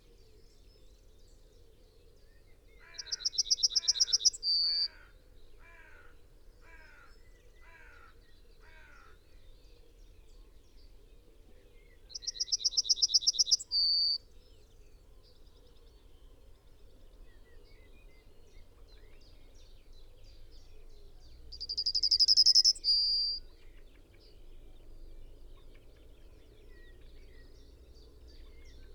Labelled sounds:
Yellowhammer (Emberiza citrinella)
- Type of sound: song